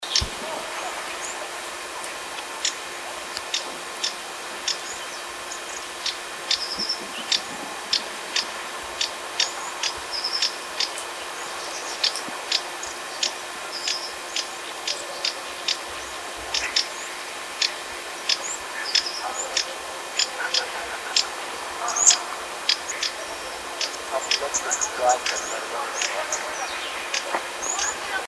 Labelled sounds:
Hume's Bush Warbler (Horornis brunnescens)
- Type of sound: call
- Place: Lamperi Royal Botanical Park, Bhutan
- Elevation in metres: 2800
- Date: 2012-11-06 11:30
- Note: A single bird moving through a stand of bamboo